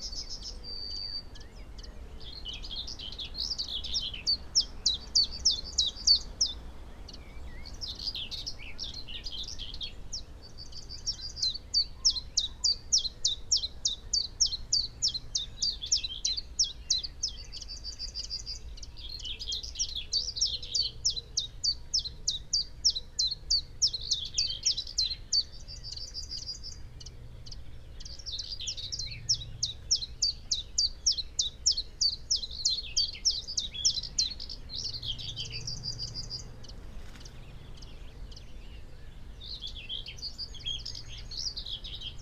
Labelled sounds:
Common Chiffchaff (Phylloscopus collybita)